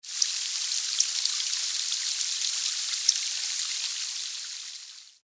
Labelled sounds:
Olrog's Cinclodes (Cinclodes olrogi)
- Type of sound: call
- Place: Quebrada del Condorito, Cordoba, Argentina
- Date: 2007-05-31